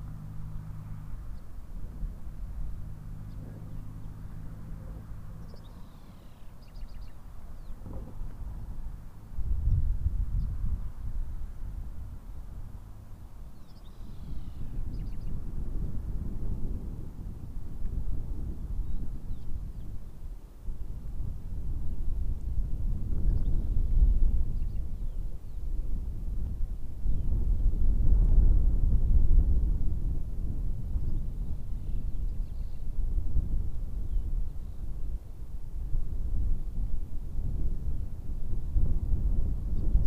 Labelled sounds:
Puna Pipit (Anthus brevirostris)
- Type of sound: song